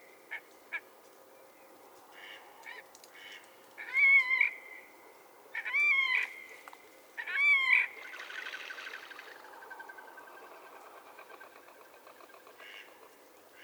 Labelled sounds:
Horned Grebe (Podiceps auritus)